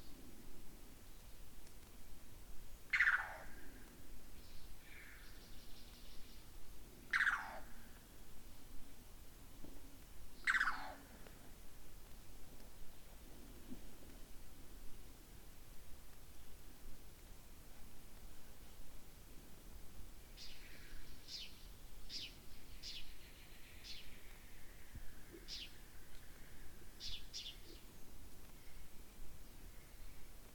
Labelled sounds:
Rwenzori Turaco (Gallirex johnstoni)
- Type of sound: call